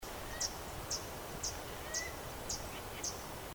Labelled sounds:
Black-billed Mountain Toucan (Andigena nigrirostris)
- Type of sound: song
- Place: Parque Nacional Natural Chingaza, Cundinamarca, Colombia
- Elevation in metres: 3200
- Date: 2011-12-30 08:00